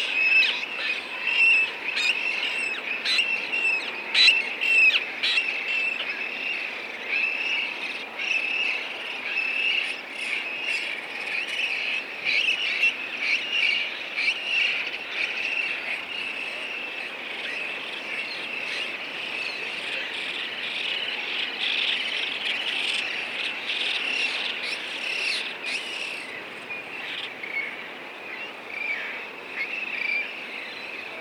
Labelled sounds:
Cassin's Auklet (Ptychoramphus aleuticus)
- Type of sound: song